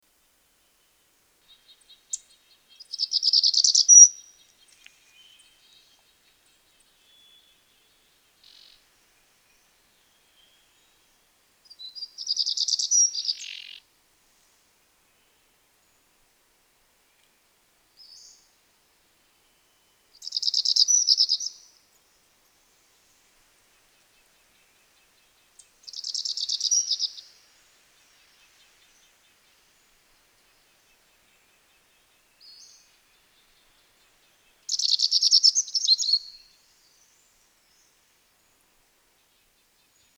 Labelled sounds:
Hermit Warbler (Setophaga occidentalis)
- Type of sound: call, song
- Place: Mary's Peak, Benton Co., Oregon, United States
- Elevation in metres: 900
- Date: 2013-07-19 07:10
- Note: one call and songs from a male bird perched near the the top of very tall conifers in dense, humid coniferous forest, in response to playback. I believe this is 'type B' song from this individual